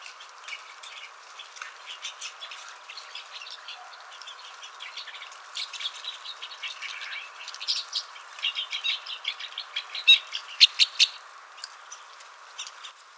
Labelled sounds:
Two-barred Crossbill (Loxia leucoptera)
- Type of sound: call, feeding flock
- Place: Guleng, Håkøya, Tromsø, Troms, Norway
- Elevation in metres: 0
- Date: 2019-10-15 12:30